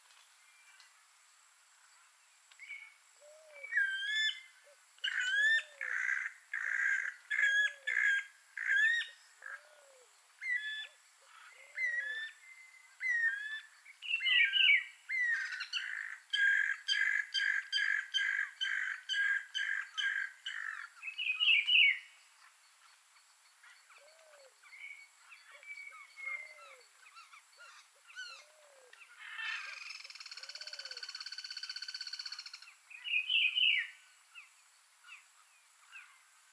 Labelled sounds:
Rufous-browed Peppershrike (Cyclarhis gujanensis)